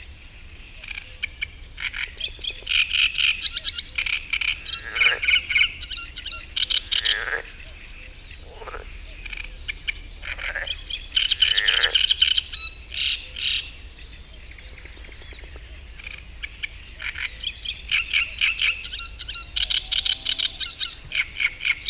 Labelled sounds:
Marsh Frog (Pelophylax ridibundus)
- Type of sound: advertisement call